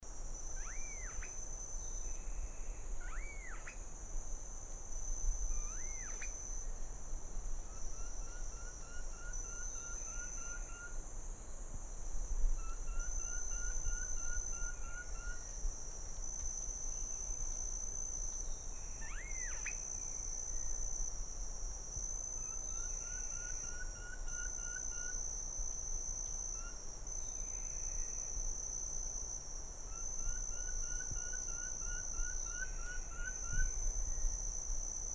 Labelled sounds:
Fulvous Antshrike (Frederickena fulva)
- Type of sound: call, song
- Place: Nuevo Mundo, Resguardo Indígena Jardín de la Sierra, Orito, Putumayo, Colombia
- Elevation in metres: 800
- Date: 2016-05-21 10:30